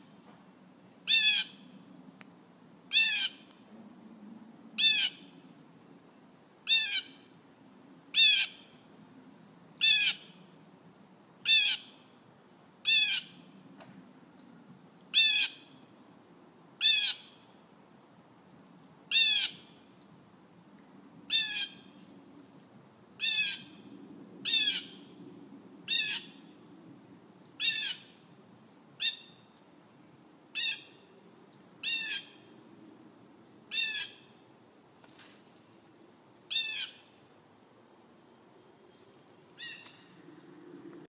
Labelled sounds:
Blue Jay (Cyanocitta cristata)
- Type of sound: call